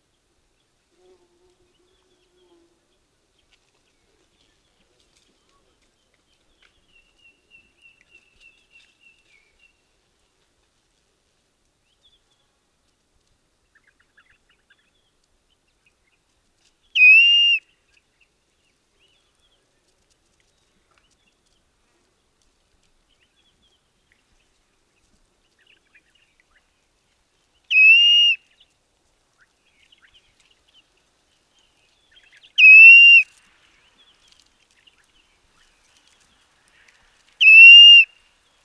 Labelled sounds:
Blue-naped Mousebird (Urocolius macrourus)
- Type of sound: call